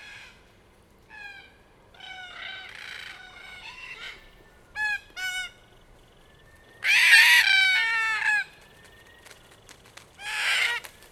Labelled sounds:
Red-tailed Black Cockatoo (Calyptorhynchus banksii)
- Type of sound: call